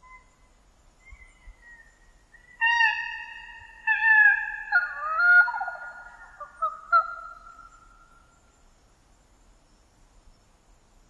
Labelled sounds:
Forsten's Megapode (Megapodius forsteni)
- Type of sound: Song